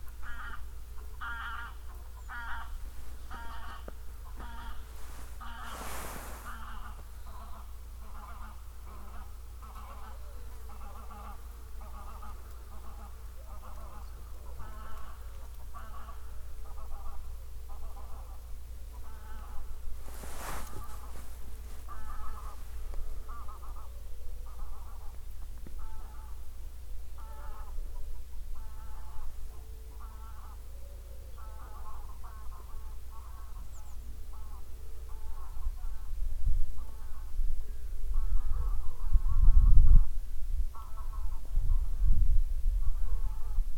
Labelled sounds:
Greylag Goose (Anser anser)
- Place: Stasiopole, powiat wołomiński, Mazowieckie, Poland
- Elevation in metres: 90
- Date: 2022-03-20 09:30